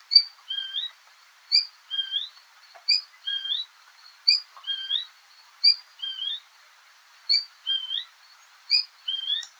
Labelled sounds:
Stripe-breasted Spinetail (Synallaxis cinnamomea)
- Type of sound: song
- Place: Blanchisseuse, Tunapuna/Piarco Regional Corporation, Trinidad & Tobago
- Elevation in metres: 220
- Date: 2023-12-12 09:30